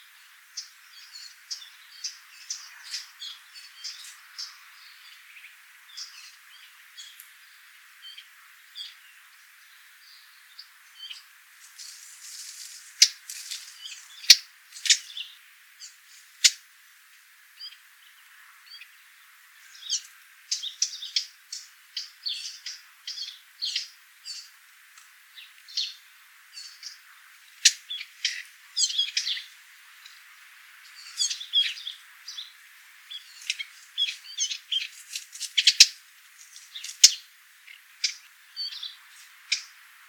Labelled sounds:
Eurasian Blackcap (Sylvia atricapilla)